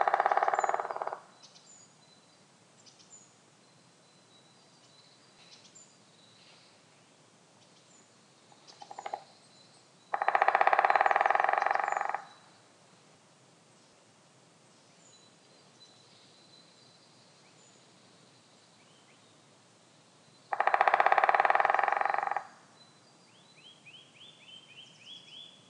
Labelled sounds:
White-backed Woodpecker (Dendrocopos leucotos)
- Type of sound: drumming